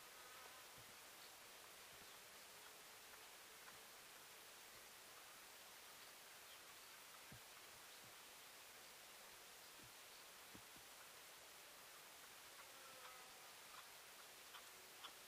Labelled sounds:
Red-legged Partridge (Alectoris rufa)
- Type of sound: song